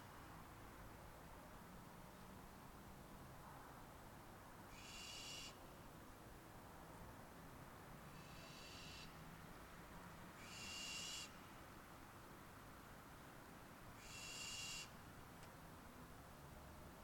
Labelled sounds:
Western Barn Owl (Tyto alba)